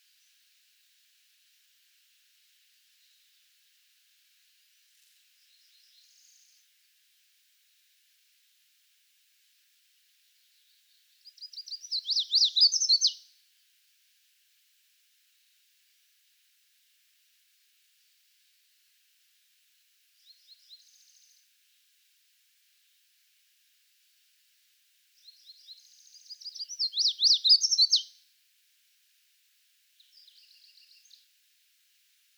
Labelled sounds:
Red-faced Warbler (Cardellina rubrifrons)
- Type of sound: song